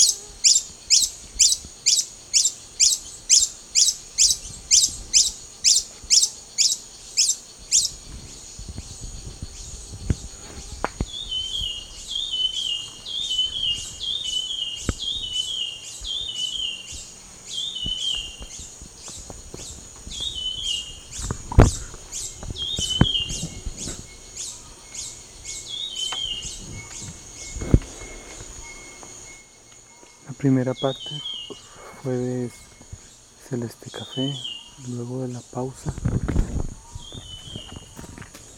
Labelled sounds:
Long-billed Hermit (Phaethornis longirostris)
- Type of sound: song